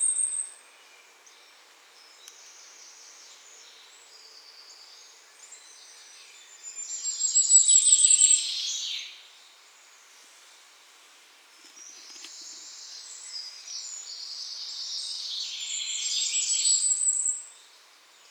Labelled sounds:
Common Firecrest (Regulus ignicapilla)